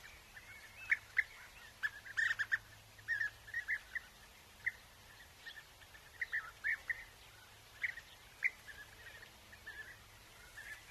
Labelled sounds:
European Bee-eater (Merops apiaster)